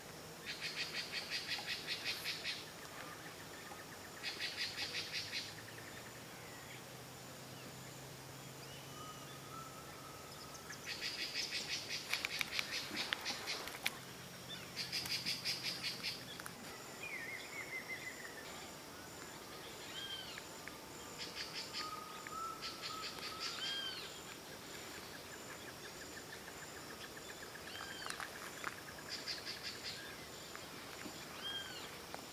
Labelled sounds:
Pale-breasted Thrush (Turdus leucomelas)
- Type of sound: song
- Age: adult
- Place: Condomínio Mansões do Araguaia - Nova Crixás, Goiás, Brazil
- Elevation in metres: 240
- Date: 2023-10-12 18:15
- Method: in the hand